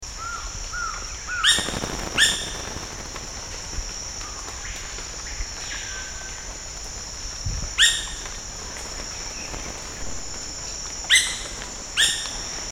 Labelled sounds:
Guianan Red Cotinga (Phoenicircus carnifex)
- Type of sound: call
- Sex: female
- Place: Manaus, Amazonas, Brazil
- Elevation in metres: 90
- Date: 2014-06-19 07:00